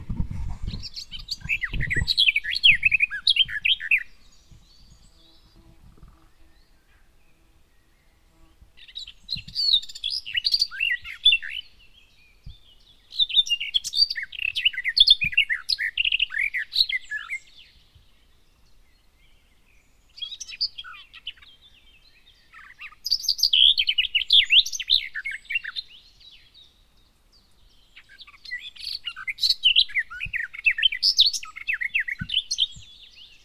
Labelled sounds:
Garden Warbler (Sylvia borin)
- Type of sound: song
- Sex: male
- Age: adult
- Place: VVP Libavá, Olomouc District, Olomouc Region, Czech Republic
- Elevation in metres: 600
- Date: 2023-06-17 09:00